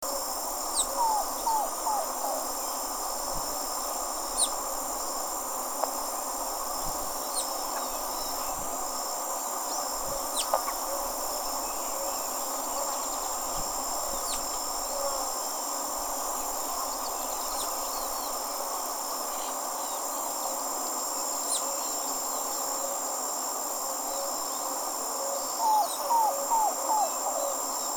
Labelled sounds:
Dark-billed Cuckoo (Coccyzus melacoryphus)
- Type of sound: song
- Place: Porto Seguro, Bahia, Brazil
- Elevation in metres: 80
- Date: 2017-05-16 07:00
- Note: FCF2102 - Fonoteca Casa da Floresta